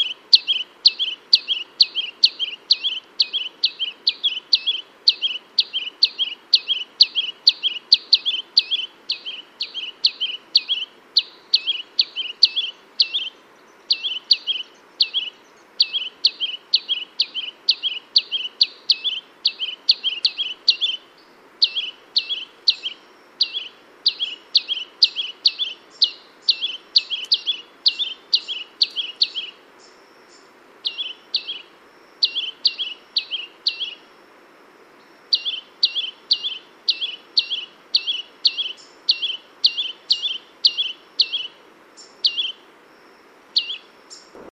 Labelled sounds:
New Caledonian Myzomela (Myzomela caledonica)
- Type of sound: song